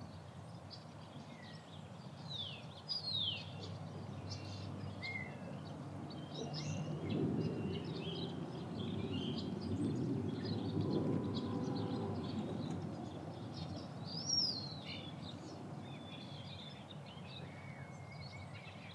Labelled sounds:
Common Starling (Sturnus vulgaris)